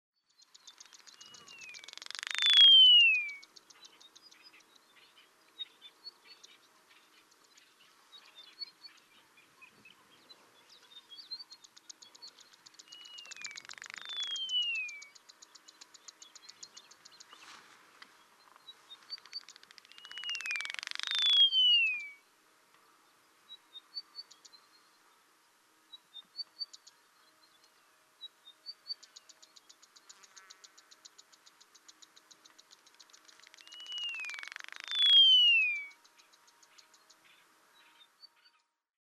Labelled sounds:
Cape Clapper Lark (Mirafra apiata)
- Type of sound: song
- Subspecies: marjoriae
- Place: Bontebok National Park, Swellendam, Western Cape, South Africa
- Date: 2017-09-29 09:30